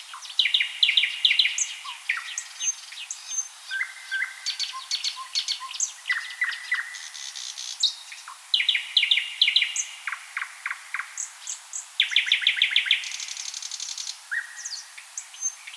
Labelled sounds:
Thrush Nightingale (Luscinia luscinia)
- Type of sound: song